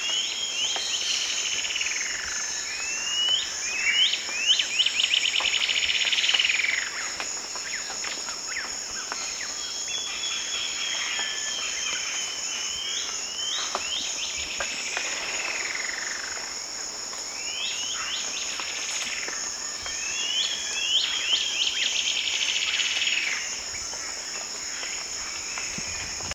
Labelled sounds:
Bluish-slate Antshrike (Thamnomanes schistogynus)
- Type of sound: song